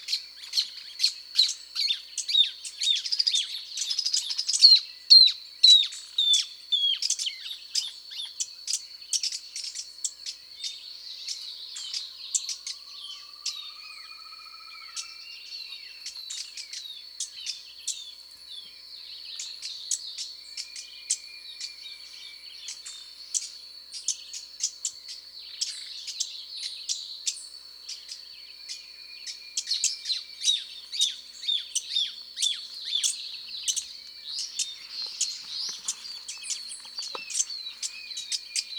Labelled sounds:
Orange-eyed Thornbird (Phacellodomus erythrophthalmus)